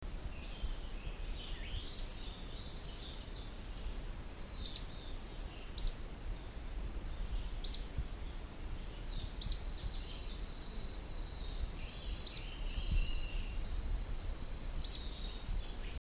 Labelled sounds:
Olivaceous Woodcreeper (Sittasomus griseicapillus)
- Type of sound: call
- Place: RPPN Prima Luna, Nova Trento, Santa Catarina, Brazil
- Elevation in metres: 500
- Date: 2010-01-20